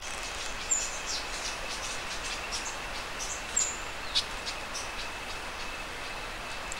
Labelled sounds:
Scarlet-rumped Tanager (Ramphocelus passerinii)
- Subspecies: passerinii